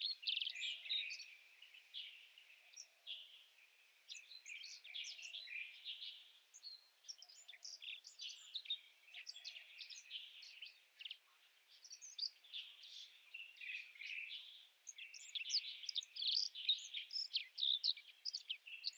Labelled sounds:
Black-faced Bunting (Emberiza spodocephala)
- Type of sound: subsong